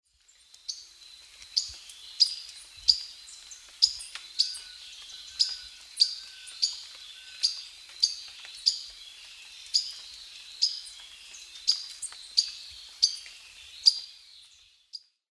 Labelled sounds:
Streaked Tuftedcheek (Pseudocolaptes boissonneautii)
- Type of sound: call
- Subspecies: oberholseri
- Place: Napo: upper Cordillera de los Huacamayos, Ecuador
- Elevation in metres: 2200
- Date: 1995-03-25